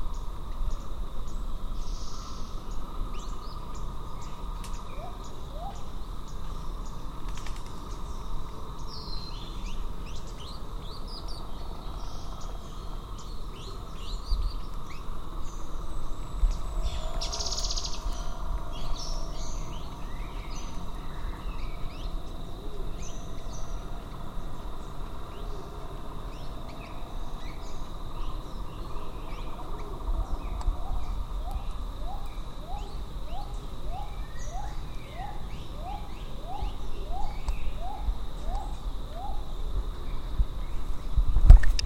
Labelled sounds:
Little Cuckoo-Dove (Macropygia ruficeps)
- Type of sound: song